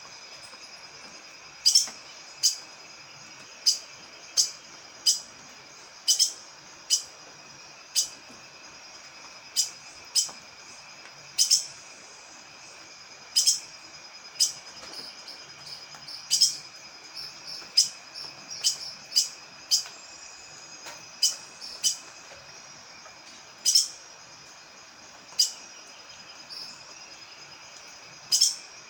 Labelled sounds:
Blue-black Grosbeak (Cyanoloxia cyanoides)
- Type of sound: call